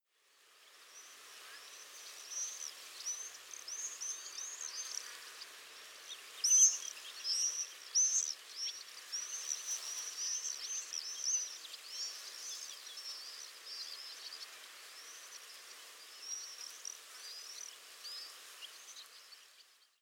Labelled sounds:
Common Swift (Apus apus)
- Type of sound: call
- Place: Breskens, Telpost, Netherlands
- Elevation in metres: 10
- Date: 2021-05-09 15:50